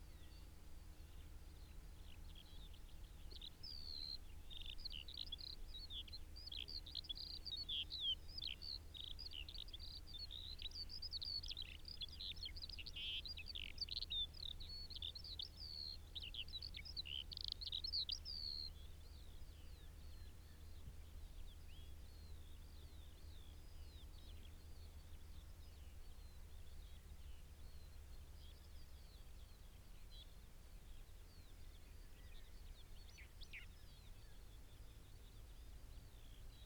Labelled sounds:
Eurasian Skylark (Alauda arvensis)
- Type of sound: song